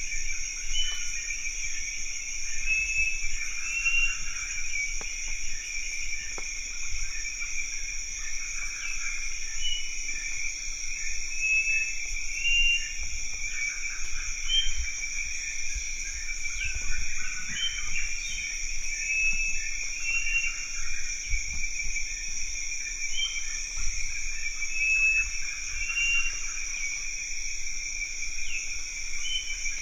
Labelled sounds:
Fire-crested Alethe (Alethe castanea)
- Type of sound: call